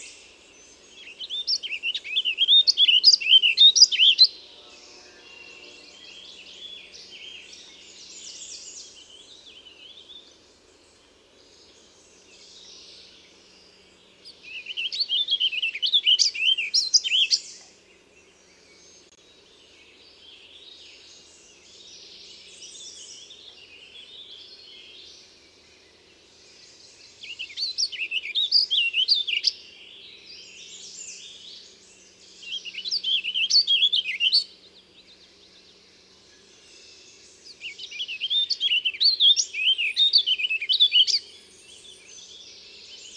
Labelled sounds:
Warbling Vireo (Vireo gilvus)
- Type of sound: song
- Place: Bagley Bottoms, Grant County, Wisconsin, United States
- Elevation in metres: 186
- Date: 2010-06-07 09:00